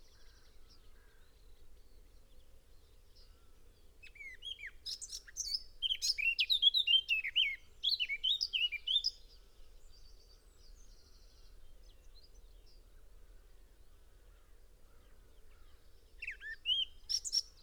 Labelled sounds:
Eurasian Blackcap (Sylvia atricapilla)
- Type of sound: song